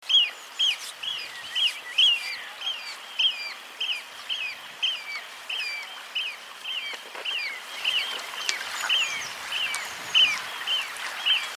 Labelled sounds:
Eurasian Oystercatcher (Haematopus ostralegus)
- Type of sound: flight call
- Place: Porkkalanniemi, Kirkkonummi, Uusimaa, Finland
- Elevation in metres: 10
- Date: 2015-04-19 12:31